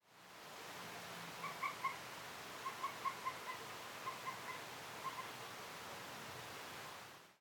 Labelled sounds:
Common Moorhen (Gallinula chloropus)
- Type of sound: nocturnal flight call
- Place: Acquapendente, Italy
- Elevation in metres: 260
- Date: 2024-03-20 21:05